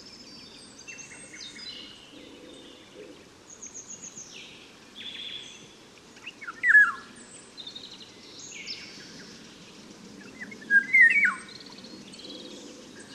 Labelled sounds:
Eurasian Golden Oriole (Oriolus oriolus)
- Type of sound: song